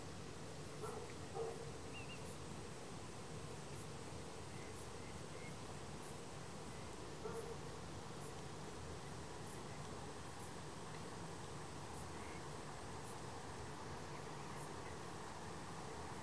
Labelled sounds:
Eurasian Whimbrel (Numenius phaeopus)
- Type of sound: nocturnal flight call
- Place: Hachmühlen, Niedersachsen, Germany
- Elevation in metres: 110
- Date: 2022-08-15 01:46